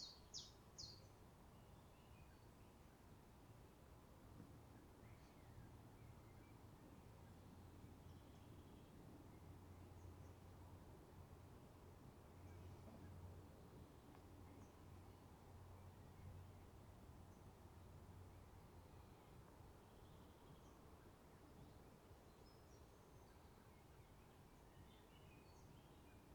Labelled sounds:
Common Chiffchaff (Phylloscopus collybita)